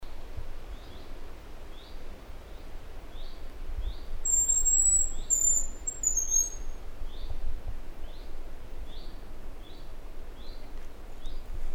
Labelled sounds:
Hazel Grouse (Tetrastes bonasia)
- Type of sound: song
- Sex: male
- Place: Akcja Siemianowka Bird Ringing Station (near Siemianowka), Podlaskie Voivodeship, Poland
- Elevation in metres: 150
- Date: 2014-08-23 13:00